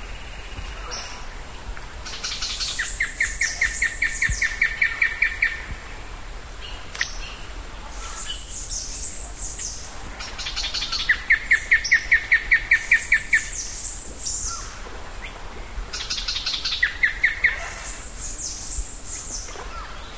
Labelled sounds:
Trilling Gnatwren (Ramphocaenus melanurus)
- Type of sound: Song